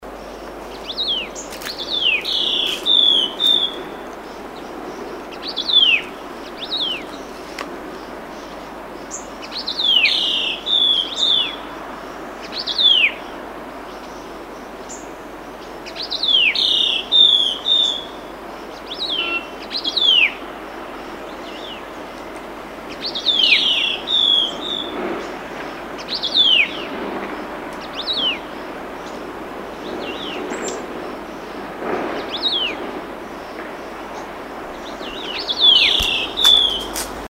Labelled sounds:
Bhutan Laughingthrush (Trochalopteron imbricatum)
- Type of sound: call, song
- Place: Trongsa, Trongsa, Bhutan
- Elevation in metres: 2200
- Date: 2012-11-13 19:00
- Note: Several birds moving through brush next to the road into town